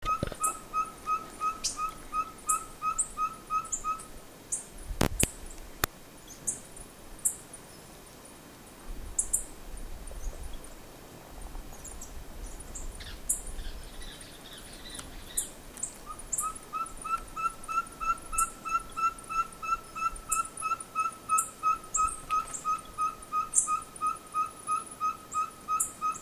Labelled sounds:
Andean Pygmy Owl (Glaucidium jardinii)
- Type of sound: song
- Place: Cascada San Antonio, El Jardin del Cóndor, Purace, Cauca Department, Colombia
- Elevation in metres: 2900
- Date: 2016-01-17 14:00
- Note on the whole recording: Singing in response to whistled imitation; mobbed by flock of small passerines